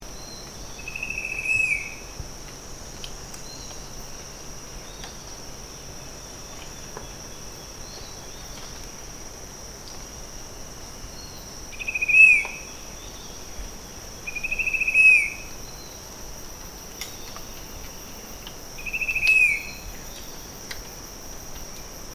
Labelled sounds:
Spot-winged Antshrike (Pygiptila stellaris)
- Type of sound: song
- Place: Cristalino Jungle Lodge, MT, Brazil
- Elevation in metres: 260
- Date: 2018-08-09 06:00